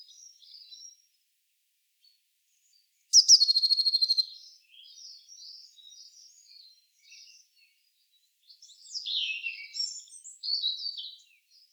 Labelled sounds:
Eurasian Blue Tit (Cyanistes caeruleus)
- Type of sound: song